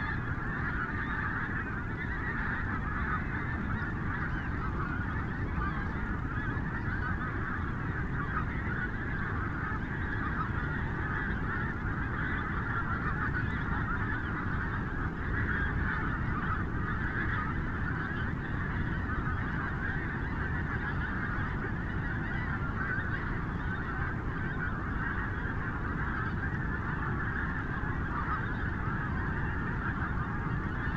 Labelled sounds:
Pink-footed Goose (Anser brachyrhynchus)